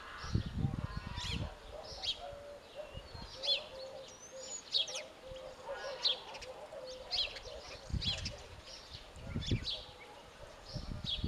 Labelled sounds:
Eurasian Tree Sparrow (Passer montanus)